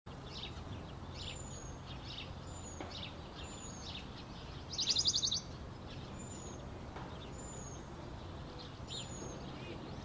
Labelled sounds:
Western Bonelli's Warbler (Phylloscopus bonelli)
- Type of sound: song
- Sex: female, male
- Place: parque del alamillo, sevilla, andalucía, Spain
- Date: 2015-04-29
- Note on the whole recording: Es cierto que todos los años hay mosquiteros papialbos en paso migratorio que descansan en los parques y jardines de mi ciudad, pero este año han abundado excepcionalmente. El hábitat es un gran parque periurbano conectado con el río Guadalquivir. La práctica totalidad de su vegetación es autóptona y dispone además de dos buenas lagunas